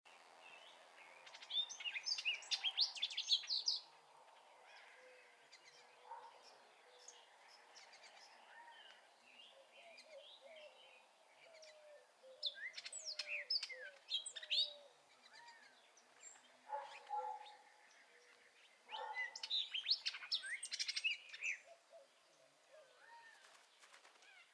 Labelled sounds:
Hooded Oriole (Icterus cucullatus)
- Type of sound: song
- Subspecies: nelsoni
- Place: Portal, Arizona, United States
- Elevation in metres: 1400
- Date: 2011-06-04 06:22
- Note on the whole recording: one-year-old male song including much appropriation